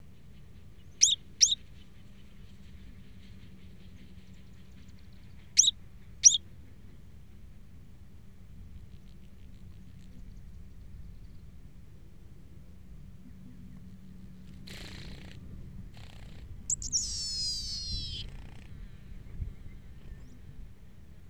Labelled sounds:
Yellowish Pipit (Anthus lutescens)
- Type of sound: call, flight call
- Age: adult
- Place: Carboncito, Orán Department, Salta Province, Argentina
- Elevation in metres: 300
- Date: 2023-07-07 14:08